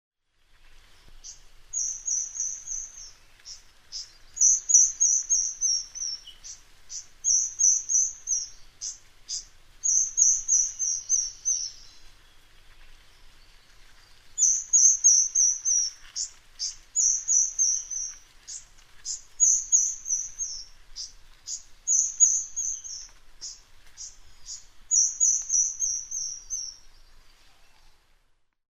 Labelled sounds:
Common Jery (Neomixis tenella)
- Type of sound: song
- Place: Andasibe-Mantadia National Park, Toamasina, Madagascar
- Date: 2012-10-26 12:00